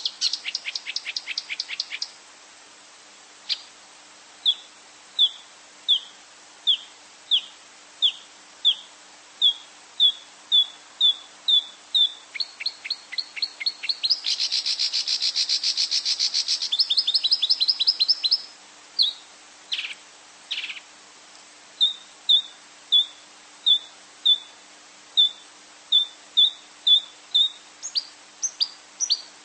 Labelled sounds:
Marsh Warbler (Acrocephalus palustris)
- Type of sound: song